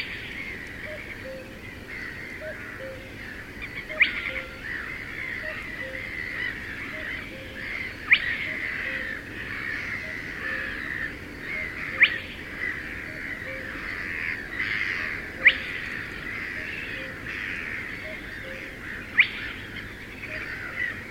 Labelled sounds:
Spotted Crake (Porzana porzana)
- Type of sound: song